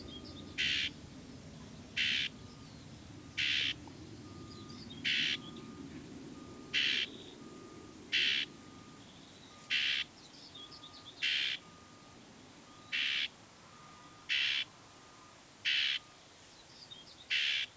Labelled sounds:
Common Whitethroat (Curruca communis)
- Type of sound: alarm call, call
- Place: Clenchwarton Marsh, Terrington, Norfolk, United Kingdom
- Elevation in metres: 0
- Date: 2019-07-03 08:30